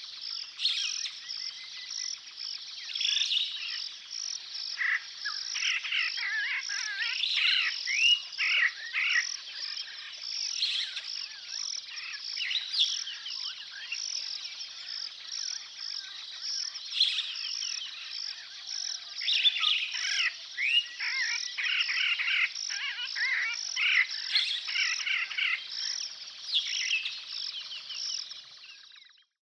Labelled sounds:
Hildebrandt's Starling (Lamprotornis hildebrandti)
- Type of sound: song